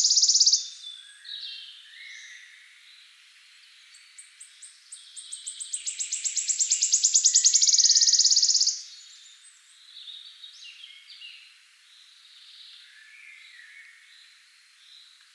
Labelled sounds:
Wood Warbler (Phylloscopus sibilatrix)
- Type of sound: song